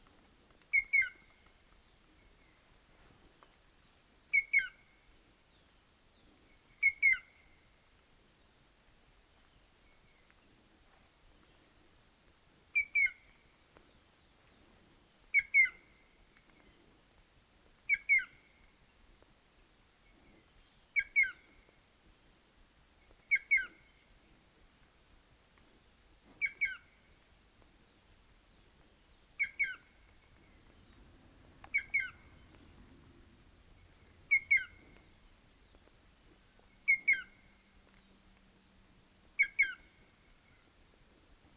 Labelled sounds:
Bolivian Antpitta (Grallaria cochabambae)
- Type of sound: song
- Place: Cotapata, KM50 La Paz-Coroica road, dpto. La Paz, Bolivia
- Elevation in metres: 3158
- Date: 2011-06-09 17:54
- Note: After playback. Distance to mic. 7m